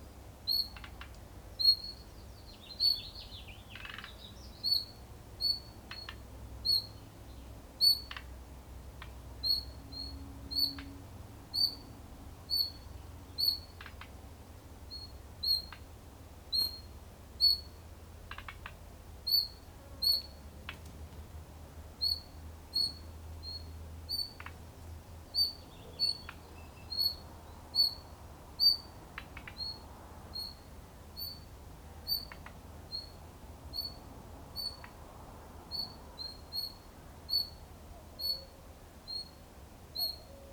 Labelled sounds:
Thrush Nightingale (Luscinia luscinia)
- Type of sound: alarm call